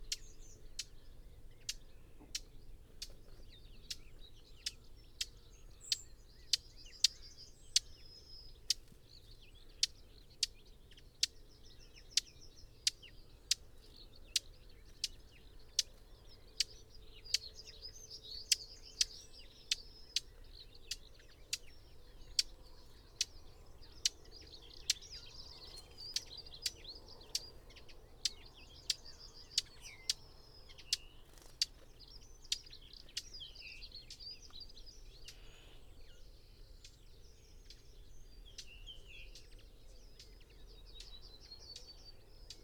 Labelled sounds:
Lesser Whitethroat (Curruca curruca)
- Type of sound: call
- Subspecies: curruca
- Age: adult
- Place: Ryedale District, (near Helperthorpe), North Yorkshire, England, United Kingdom
- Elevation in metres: 80
- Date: 2020-07-08 06:51
- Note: Lesser whitethroat call ... dpa 4060s in parabolic to MixPre3 ... not edited ... background noise